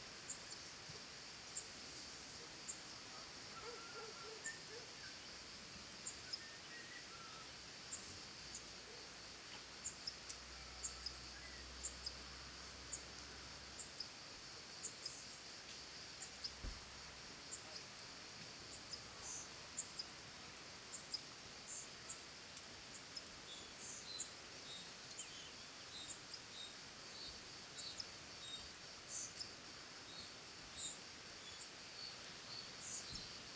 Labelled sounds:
Mediterranean Flycatcher (Muscicapa tyrrhenica)
- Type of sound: call